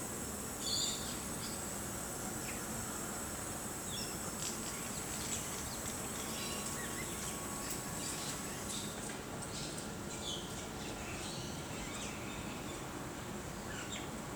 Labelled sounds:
Common Myna (Acridotheres tristis)